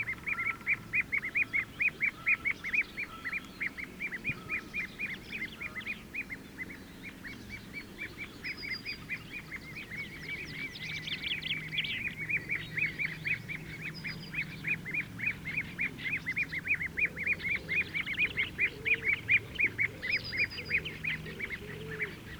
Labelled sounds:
Common Ringed Plover (Charadrius hiaticula)